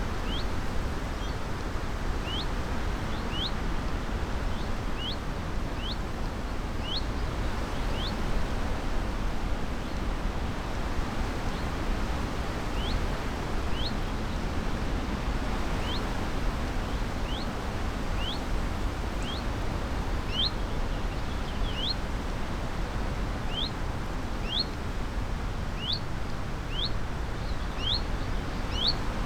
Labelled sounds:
Common Chiffchaff (Phylloscopus collybita)